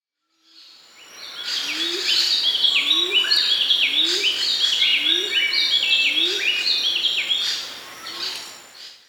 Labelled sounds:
Fairy Gerygone (Gerygone palpebrosa)
- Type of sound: song
- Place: Koah, Queensland, Australia
- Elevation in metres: 420
- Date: 2013-11-06 09:30